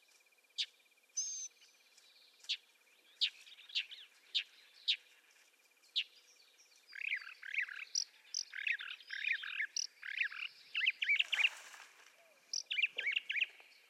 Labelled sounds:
Northern Mockingbird (Mimus polyglottos)
- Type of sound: song